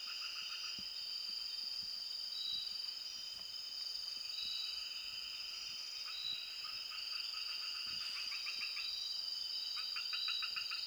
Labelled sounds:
Banggai Scops Owl (Otus mendeni)